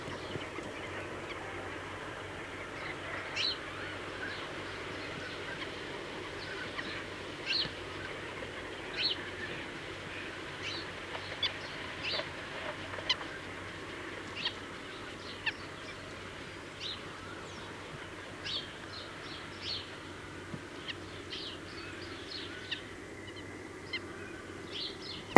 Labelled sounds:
Black-tailed Godwit (Limosa limosa)
- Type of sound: call, flight call
- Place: Moëze, Charente-Maritime, Nouvelle-Aquitaine, France
- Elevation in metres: 0
- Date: 2018-02-04 08:30